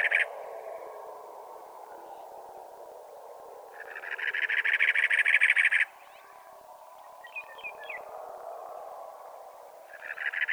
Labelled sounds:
Cactus Wren (Campylorhynchus brunneicapillus)